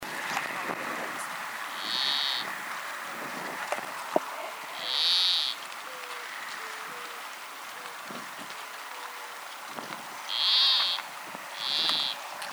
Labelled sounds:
Peruvian Plantcutter (Phytotoma raimondii)
- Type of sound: song?
- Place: Rio Palo Santo mouth, Tumbes, Peru
- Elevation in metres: 2
- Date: 2009-05-29 15:45
- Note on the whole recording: Response to playback from a pair on the side of Panamerican Highway. This was in open Prosopis scrub in dry river mouth near aquaculture ponds. Female's vocalizations higher pitched (only given at start of recording). This is the first documentation for the species in Tumbes since its description! Photo: